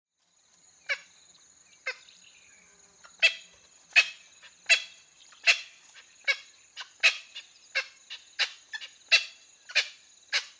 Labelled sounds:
Natal Spurfowl (Pternistis natalensis)
- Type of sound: call
- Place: Manyeleti Game Reserve, South Africa
- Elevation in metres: 360
- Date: 2023-08-30 17:30